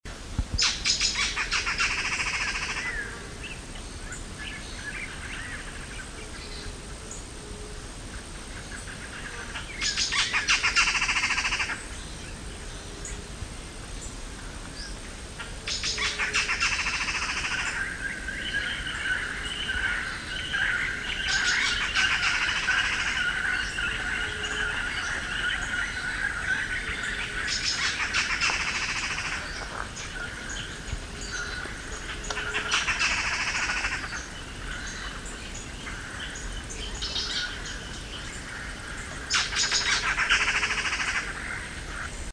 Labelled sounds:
Black-headed Saltator (Saltator atriceps)
- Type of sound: song
- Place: Nacimiento area of Rio Sabinas, Tamaulipas, Mexico
- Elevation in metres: 200
- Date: 1991-08-03
- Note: Song from one bird (mate in background?)